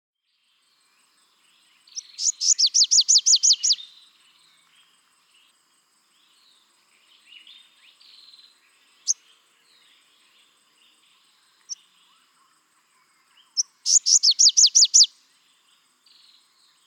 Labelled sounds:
Olive-backed Sunbird (Cinnyris jugularis)
- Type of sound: song
- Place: Kuala Selangor, Selangor, Malaysia
- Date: 2014-06-08 17:00
- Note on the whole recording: Male bird